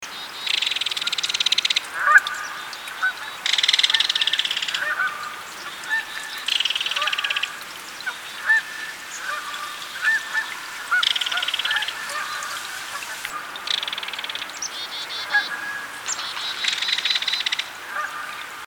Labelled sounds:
Belted Kingfisher (Megaceryle alcyon)
- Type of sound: call
- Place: Watkins Lake State Park, Jackson County, Michigan, United States
- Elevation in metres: 300
- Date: 2016-11-08 10:29